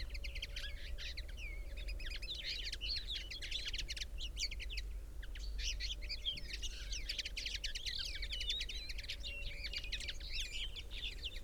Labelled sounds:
Common Linnet (Linaria cannabina)